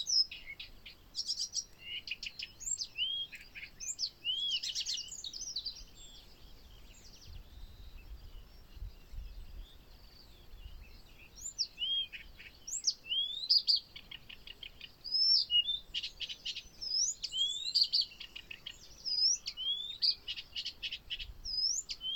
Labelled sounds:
Blyth's Reed Warbler (Acrocephalus dumetorum)